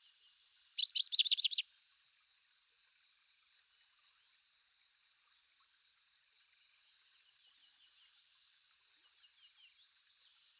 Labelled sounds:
Oaxaca Sparrow (Aimophila notosticta)
- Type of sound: song